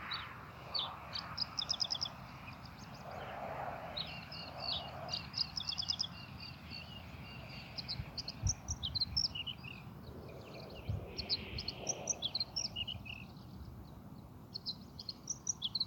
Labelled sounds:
Horsfield's Bush Lark (Mirafra javanica)
- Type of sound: dawn song